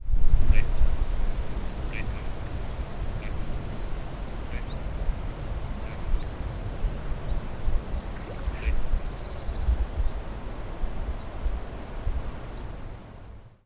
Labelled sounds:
Gadwall (Mareca strepera)
- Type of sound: call
- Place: Delta de la Dranse, Haute-Savoie, France
- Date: 2012-09-02